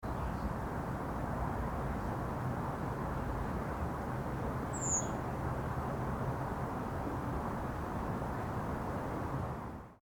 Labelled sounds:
Redwing (Turdus iliacus)
- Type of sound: nocturnal flight call
- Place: Pihlajamäki, Helsinki, Uusimaa, Finland
- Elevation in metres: 40
- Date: 2020-10-01 23:21